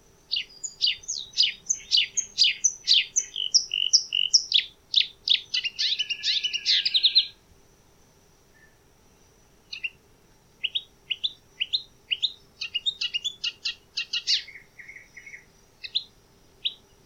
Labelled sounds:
Marsh Warbler (Acrocephalus palustris)
- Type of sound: song